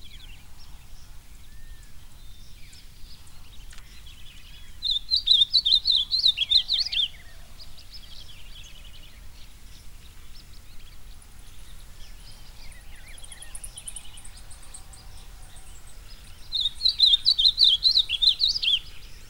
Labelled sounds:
Ultramarine Grosbeak (Cyanoloxia brissonii)
- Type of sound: call